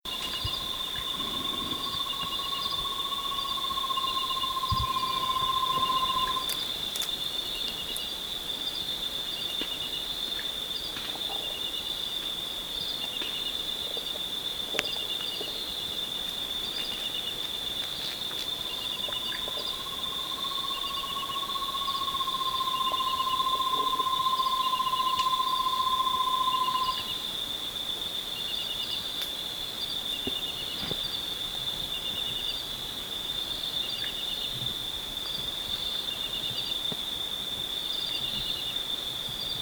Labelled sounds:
Buff-fronted Owl (Aegolius harrisii)
- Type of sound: song
- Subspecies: dabbenei
- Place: Cordillera, Departamento de Santa Cruz, Bolivia
- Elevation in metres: 1100
- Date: 2017-10-23 04:30
- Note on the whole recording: there may be several birds calling there were at least 2 calling but may be 3. It is very difficult get the exact direction